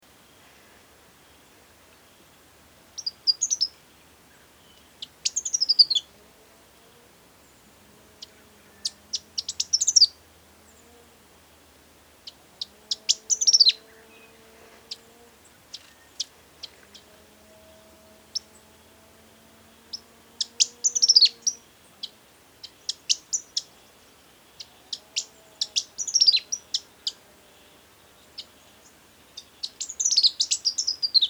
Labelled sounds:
Yellow-rumped Thornbill (Acanthiza chrysorrhoa)
- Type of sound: song
- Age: adult
- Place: Bakers Beach, Tasmania, Australia
- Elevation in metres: 10
- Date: 2020-07-29 11:00